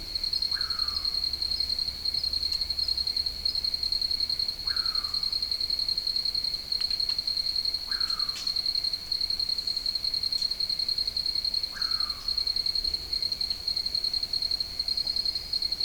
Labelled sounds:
Ocellated Poorwill (Nyctiphrynus ocellatus)
- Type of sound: song